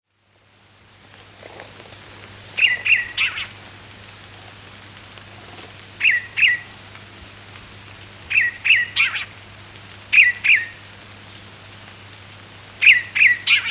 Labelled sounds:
White-edged Oriole (Icterus graceannae)
- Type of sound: song
- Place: El Oro: Carcabon, Arenillas Ecological Reserve, Ecuador
- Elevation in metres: 20
- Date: 2002-08-03